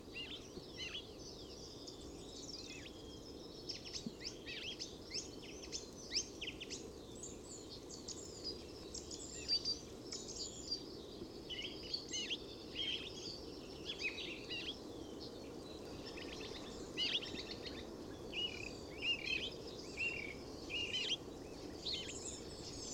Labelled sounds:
Rock Sparrow (Petronia petronia)
- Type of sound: call
- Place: Arrondissement de Rochefort (near Marsais), Charente-Maritime, Nouvelle-Aquitaine, France
- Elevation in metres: 50
- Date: 2023-03-28 11:00